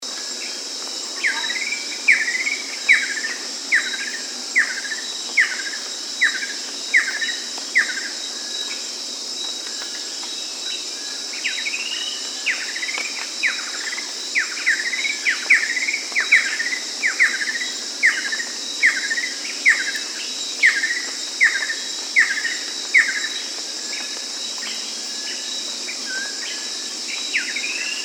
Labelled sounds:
Rufous-collared Kingfisher (Actenoides concretus)
- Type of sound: call, song
- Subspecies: concretus
- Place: Johor, Panti Forest Reserve, Bunker Trail, c.1km, Malaysia
- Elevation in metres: 30
- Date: 2012-12-03 06:40
- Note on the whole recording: Calling from a hidden perch in logged but good quality forest as it was getting light at dawn - in response to playback. Two birds are calling, presumably a pair, on parts of the beginning of this cut